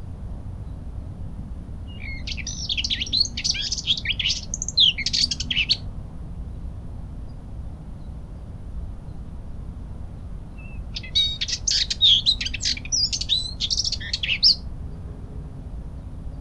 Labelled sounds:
Eastern Subalpine Warbler (Curruca cantillans)
- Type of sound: song